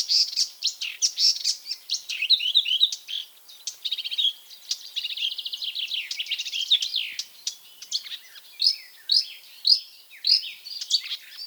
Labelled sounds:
Marsh Warbler (Acrocephalus palustris)